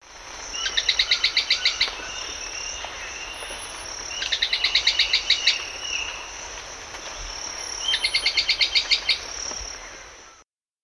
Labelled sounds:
Cinnamon-crested Spadebill (Platyrinchus saturatus)
- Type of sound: song
- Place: BDFFP, Amazonas state, Brazil
- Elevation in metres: 110